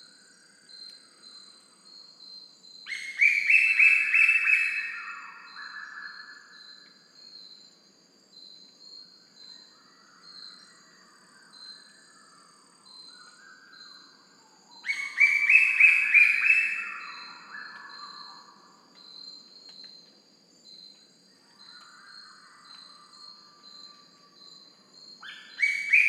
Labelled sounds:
Black-billed Koel (Eudynamys melanorhynchus)
- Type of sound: call